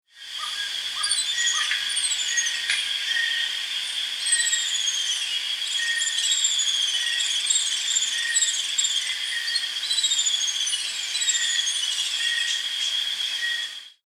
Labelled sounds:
White-booted Racket-tail (Ocreatus underwoodii)
- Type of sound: call
- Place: RNA Reinita Cielo Azul, San Vicente de Chucurí, Santander, Colombia, 1900m, N
- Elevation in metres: 1900
- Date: 2011-01-31 09:00